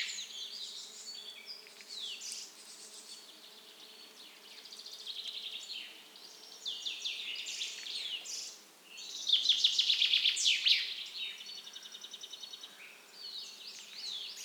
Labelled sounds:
Common Chaffinch (Fringilla coelebs)
- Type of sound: song